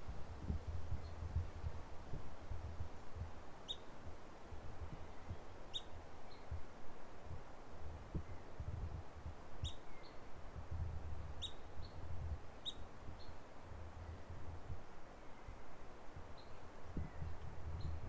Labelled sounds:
Hammond's Flycatcher (Empidonax hammondii)
- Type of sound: call